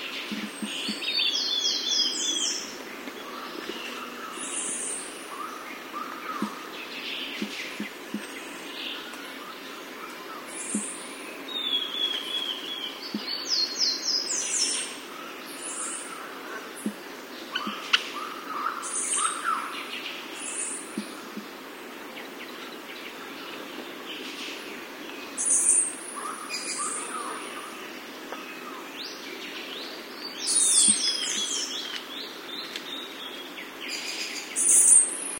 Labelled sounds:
Chestnut-crowned Becard (Pachyramphus castaneus)
- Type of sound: song